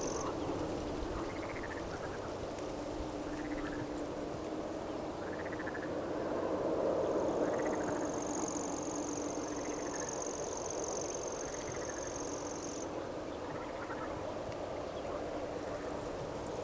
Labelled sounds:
Common Grasshopper Warbler (Locustella naevia)
- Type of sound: song